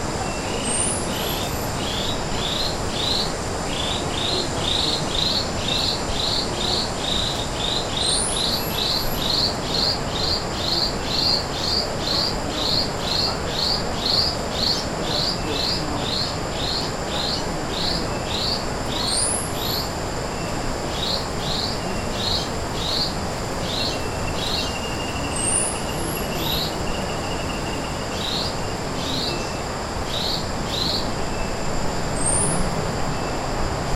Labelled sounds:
Buff-breasted Babbler (Pellorneum tickelli)
- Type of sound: call
- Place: Tam Dao National Park, Vietnam
- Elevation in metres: 150
- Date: 2016-09-10 10:30
- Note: Foothills of Tam Dao